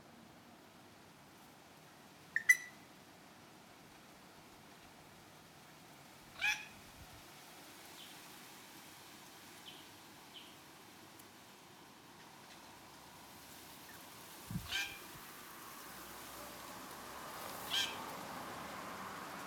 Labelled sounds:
Western Wattlebird (Anthochaera lunulata)
- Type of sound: call
- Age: adult
- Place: Mount Lawley, Western Australia, Australia
- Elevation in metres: 30
- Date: 2020-10-02 10:00
- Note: Perched in a bottlebrush tree. Some low frequency noise reduction